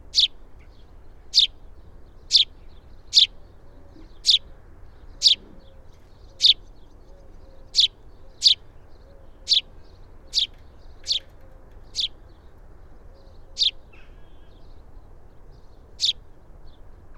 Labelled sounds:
House Sparrow (Passer domesticus)
- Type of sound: call